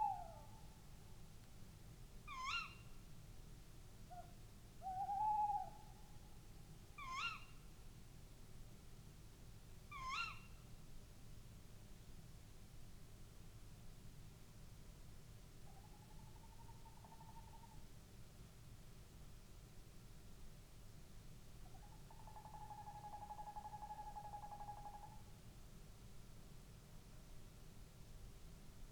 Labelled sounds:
Tawny Owl (Strix aluco)